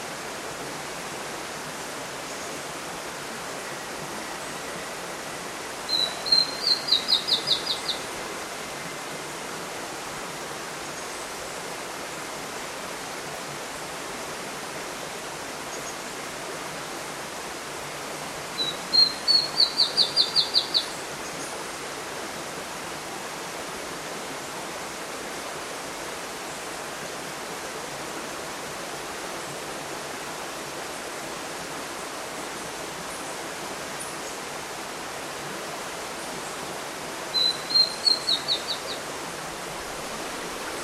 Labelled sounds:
Dull-mantled Antbird (Sipia laemosticta)
- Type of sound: song